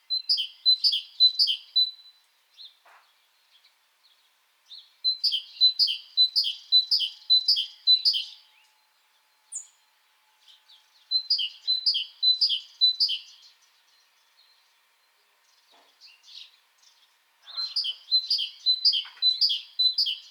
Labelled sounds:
Great Tit (Parus major)
- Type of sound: song